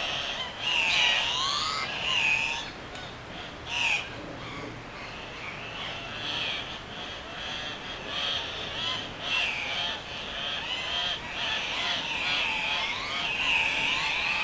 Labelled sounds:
Andean Cock-of-the-rock (Rupicola peruvianus)
- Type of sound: call